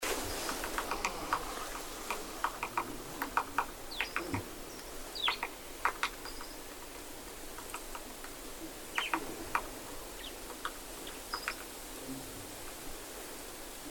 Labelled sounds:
Great Spotted Woodpecker (Dendrocopos major)
- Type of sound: drumming
- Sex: male
- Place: Jindong Temple, Xinzhou, Shanxi, China
- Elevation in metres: 900
- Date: 2022-02-04 10:00